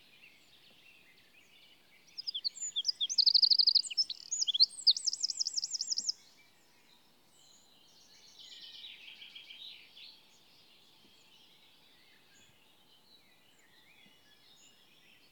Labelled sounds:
Eurasian Wren (Troglodytes troglodytes)
- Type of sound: song
- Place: Almbacken, Säterdalen, Sweden
- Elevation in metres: 130
- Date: 2014-05-29 06:01
- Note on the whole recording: Song from a bird in a spruce close to the river in the valley. Sunny but cold weather